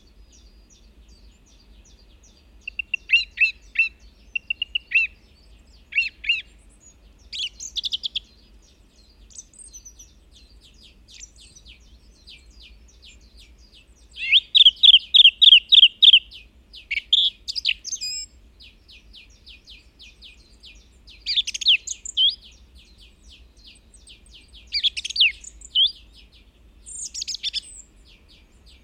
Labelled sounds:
Song Thrush (Turdus philomelos)
- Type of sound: song